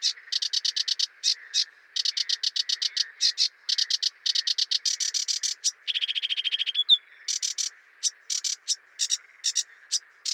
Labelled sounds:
Sedge Warbler (Acrocephalus schoenobaenus)
- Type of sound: song